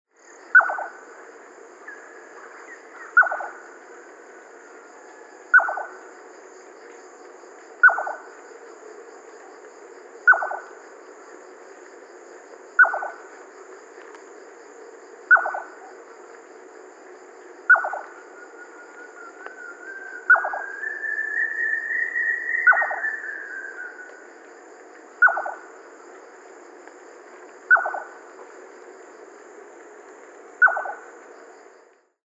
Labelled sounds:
Jerdon's Nightjar (Caprimulgus atripennis)
- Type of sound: song
- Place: Thattekad, Ernakulam County, Kerala, India
- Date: 2017-04-11 19:00